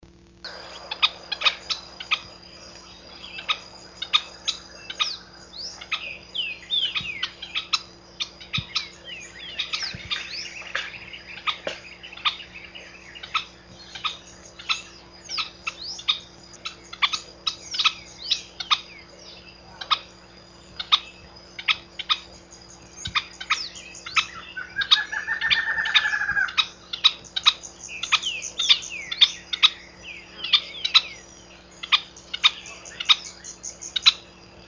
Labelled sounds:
Bahia Spinetail (Synallaxis cinerea)
- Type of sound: song
- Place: Pacangê forest, Michelin reserve, Ituberá, BA, Brazil
- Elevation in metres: 200
- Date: 2007-08-27 08:00